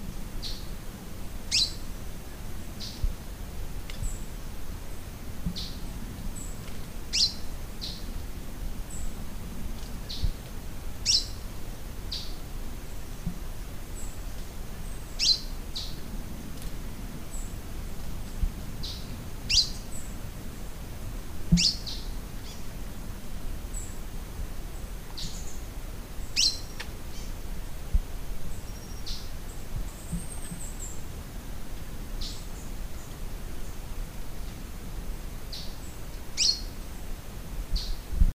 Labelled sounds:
Unicolored Antwren (Myrmotherula unicolor)
- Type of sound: call